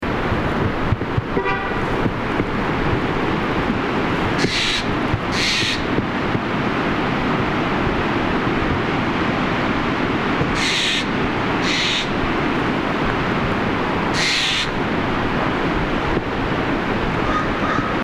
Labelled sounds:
Steller's Jay (Cyanocitta stelleri)
- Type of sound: call
- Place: Rocky Mountain National Park (near Estes Park), Larimer, Colorado, United States
- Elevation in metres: 2900
- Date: 2013-05-14 10:30